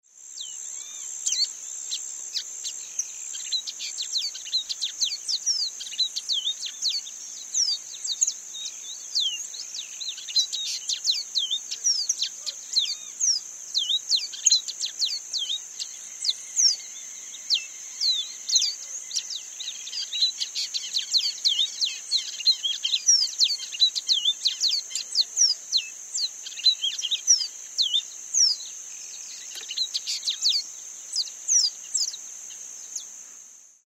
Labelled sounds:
Ruddy-breasted Seedeater (Sporophila minuta)
- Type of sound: song
- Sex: male
- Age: adult
- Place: Reserva Natural Cauquitá, Colombia
- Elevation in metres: 1100
- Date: 2020-06-15 07:00